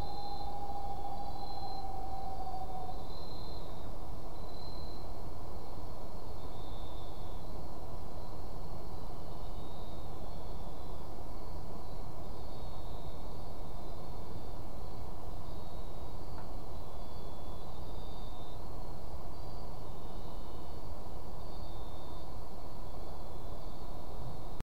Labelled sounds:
Foothill Screech Owl (Megascops roraimae)